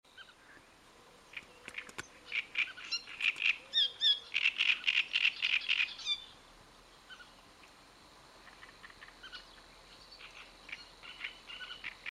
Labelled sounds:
Great Reed Warbler (Acrocephalus arundinaceus)
- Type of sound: song
- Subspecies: arundinaceus
- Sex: male
- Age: adult
- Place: Toky, Pidvolochys'kyi district, Ternopil's'ka oblast, Ukraine
- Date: 2021-05-09 20:04